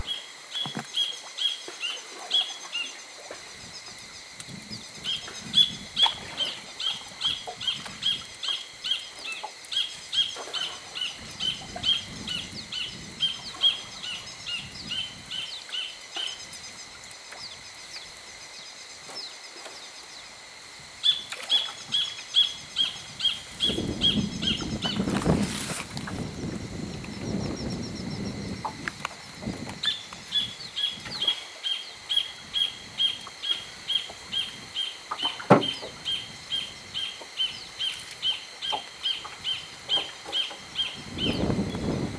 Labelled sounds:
Pacific Kingfisher (Todiramphus sacer)
- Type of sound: call
- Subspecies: erromangae
- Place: Cook's Bay lower southern river, Vanuatu
- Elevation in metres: 21
- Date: 2020-12-07 13:42